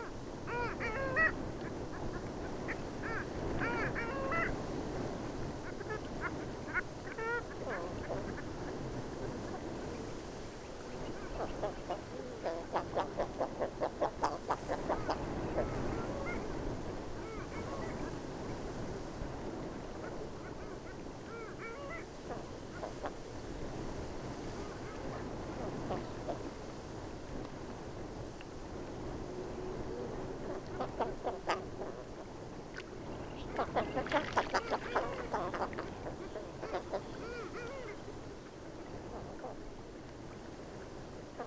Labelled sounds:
King Eider (Somateria spectabilis)
- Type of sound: call